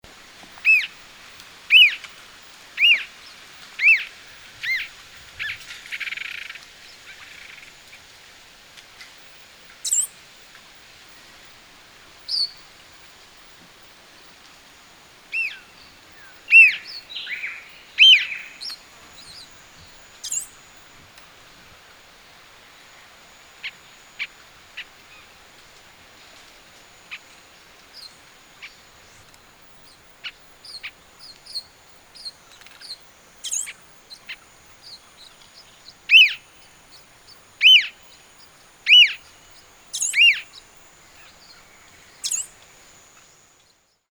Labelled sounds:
Paradise Jacamar (Galbula dea)
- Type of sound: song
- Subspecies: amazonum
- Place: Cristalino Jungle Lodge, MT, Brazil
- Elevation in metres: 200
- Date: 2011-08-07 11:30